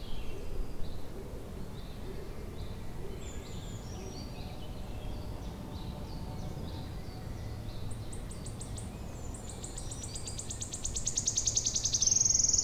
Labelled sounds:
Wood Warbler (Phylloscopus sibilatrix)
- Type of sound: song